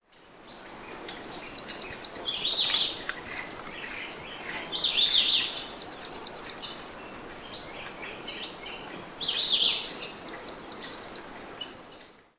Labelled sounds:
Inambari Gnatcatcher (Polioptila attenboroughi)
- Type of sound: song
- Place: Humaitá, Amazonas, Brazil
- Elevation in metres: 70
- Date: 2017-10-27 11:45